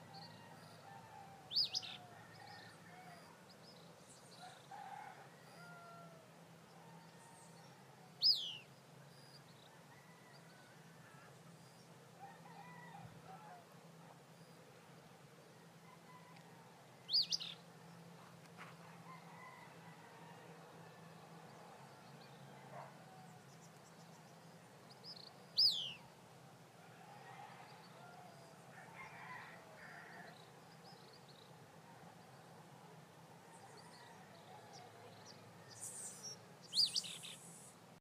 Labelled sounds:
Caribbean Elaenia (Elaenia martinica)